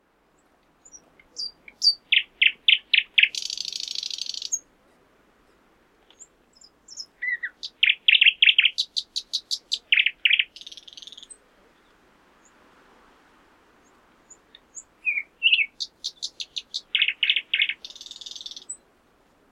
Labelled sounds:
Thrush Nightingale (Luscinia luscinia)
- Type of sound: song
- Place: East Riding of Yorkshire, England, United Kingdom
- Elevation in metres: 0
- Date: 2016-05-14 08:00
- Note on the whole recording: Some noise cancellation and timings between song bursts shortened